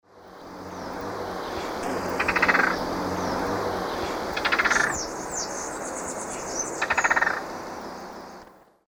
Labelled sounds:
Slaty Spinetail (Synallaxis brachyura)
- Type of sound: song
- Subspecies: griseonucha
- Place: El Oro: upper Buenaventura reserve, Ecuador
- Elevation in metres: 900
- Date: 1997-11-17